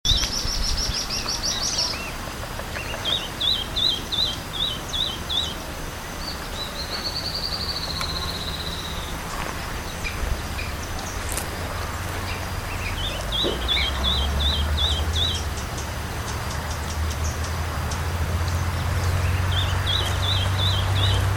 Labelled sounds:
Masked Gnatcatcher (Polioptila dumicola)
- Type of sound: song
- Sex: male
- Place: Lavras, Ribeirão Vermelho, Minas Gerais, Brazil
- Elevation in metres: 800
- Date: 2014-08-05 12:30